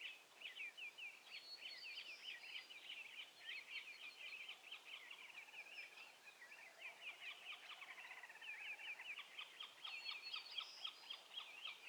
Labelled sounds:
Semipalmated Plover (Charadrius semipalmatus)